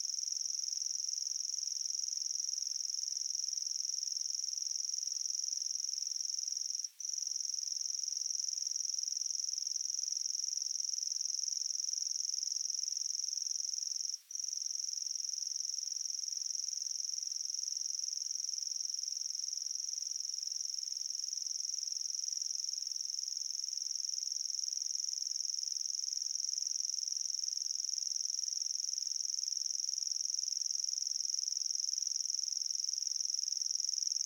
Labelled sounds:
Common Grasshopper Warbler (Locustella naevia)
- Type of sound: song